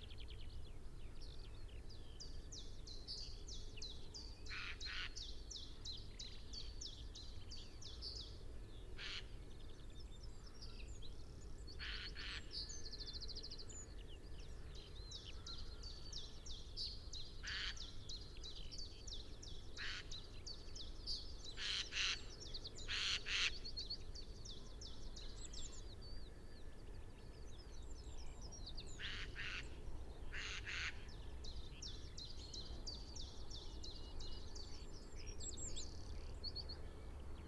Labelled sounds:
Eurasian Jay (Garrulus glandarius)
- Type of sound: call